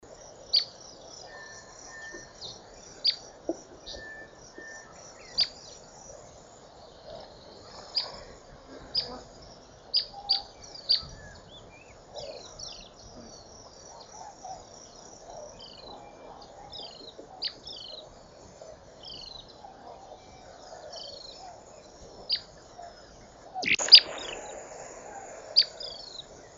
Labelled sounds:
Little Bee-eater (Merops pusillus)
- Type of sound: call
- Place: South Luangwa National Park Home, Zambia
- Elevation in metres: 510
- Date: 2003-12-14 10:00
- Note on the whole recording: Pair of birds giving two calls, the first a loud chip, the other a soft treee warble